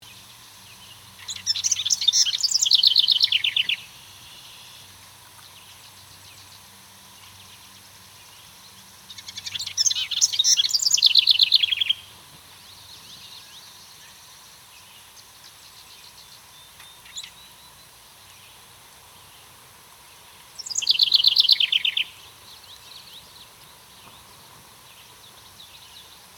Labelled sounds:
House Wren (Troglodytes aedon)
- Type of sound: song
- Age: adult
- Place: Tama (near Burlington), Des Moines, Iowa, United States
- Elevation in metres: 220
- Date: 2020-07-21 15:30
- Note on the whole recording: About 5m away in deciduous forest edge